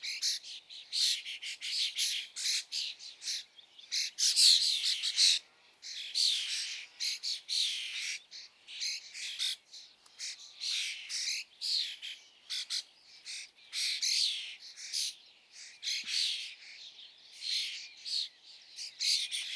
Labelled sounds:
Common Starling (Sturnus vulgaris)
- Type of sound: call